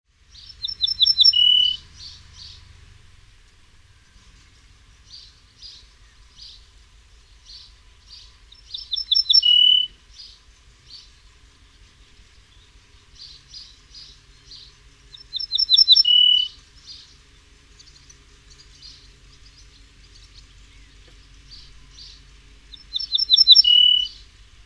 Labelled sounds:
Ortolan Bunting (Emberiza hortulana)
- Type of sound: song
- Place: Gmina Zatory (near Mystkówiec-Szczucin), Pułtusk County, Masovian Voivodeship, Poland
- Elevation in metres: 90
- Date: 2014-06-07 15:20